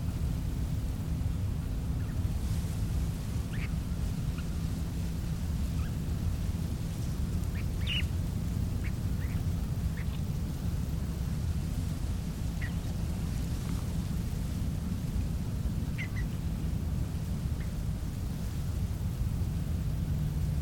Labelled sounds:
Dunlin (Calidris alpina)
- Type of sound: call
- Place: Brigantine National Wildlife Refuge, NJ, United States
- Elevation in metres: 0
- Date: 2009-11-08 08:30
- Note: calls while feeding